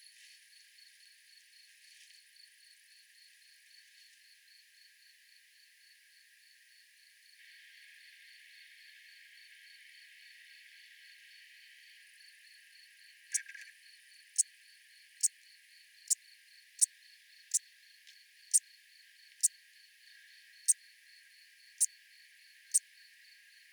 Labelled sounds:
Schmidt's Marbled Bush-cricket (Eupholidoptera schmidti)
- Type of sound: calling song